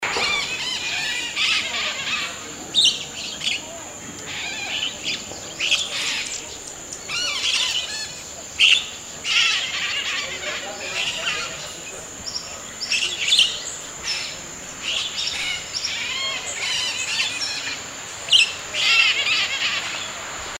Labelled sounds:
White-crowned Parrot (Pionus senilis)
- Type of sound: call
- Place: La Tirimbina Lodge, Costa Rica
- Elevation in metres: 150
- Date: 2012-07-10